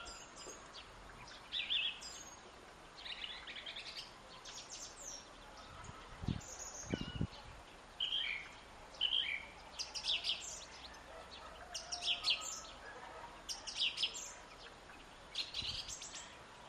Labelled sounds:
Song Thrush (Turdus philomelos)
- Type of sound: song